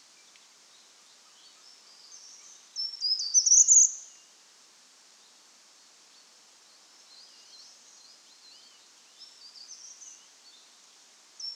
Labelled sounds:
Short-toed Treecreeper (Certhia brachydactyla)
- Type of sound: song